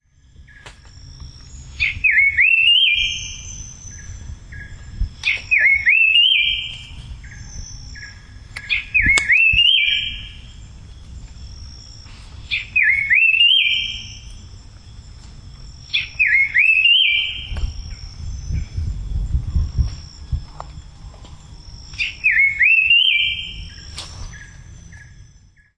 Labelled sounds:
White-chested Babbler (Pellorneum rostratum)
- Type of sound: song
- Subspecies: rostratum
- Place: Panti Bird Sanctuary, Johor, Malaysia
- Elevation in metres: 30
- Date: 2013-08-12 09:30